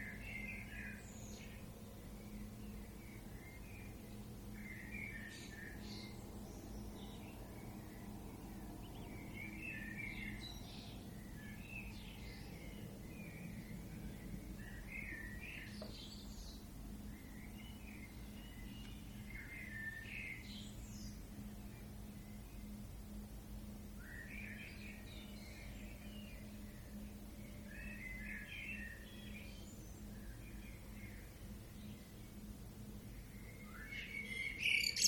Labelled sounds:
Common Blackbird (Turdus merula)
- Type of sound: song